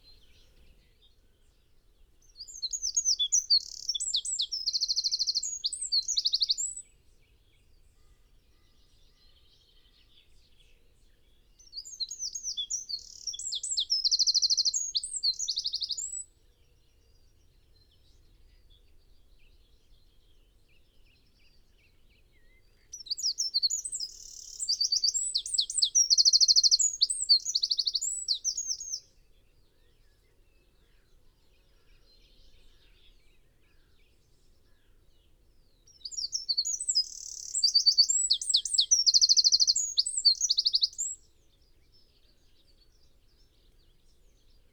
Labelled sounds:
Eurasian Wren (Troglodytes troglodytes)
- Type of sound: song
- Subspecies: troglodytes
- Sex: male
- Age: adult
- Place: Ryedale District (near Helperthorpe), North Yorkshire, England, United Kingdom
- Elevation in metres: 80
- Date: 2020-07-12 07:34